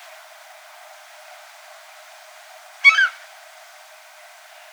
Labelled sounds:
Common Gull (Larus canus)
- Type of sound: flight call, nocturnal flight call
- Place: Brabrand, Aarhus Municipality, Central Denmark Region, Denmark
- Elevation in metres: 50
- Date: 2024-03-24 03:37
- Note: Spectral De-Noise in RX - normalized to -1 dB